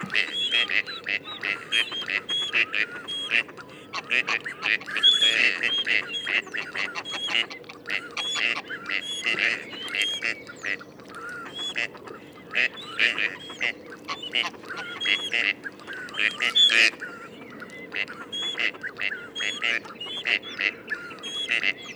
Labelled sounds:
Gadwall (Mareca strepera)